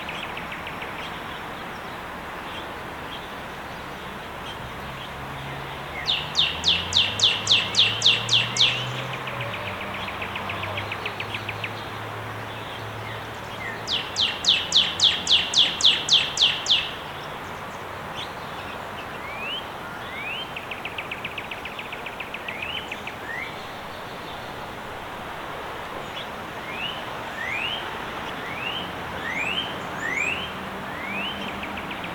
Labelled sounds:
Northern Cardinal (Cardinalis cardinalis)
- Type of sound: call